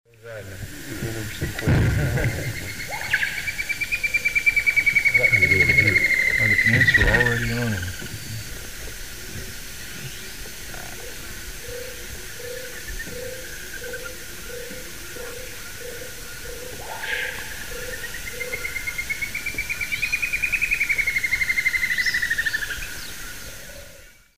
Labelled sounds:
Straight-billed Woodcreeper (Dendroplex picus)
- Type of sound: song
- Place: Sucumbíos: Imuyacocha (Lagartococha), Ecuador
- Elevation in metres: 190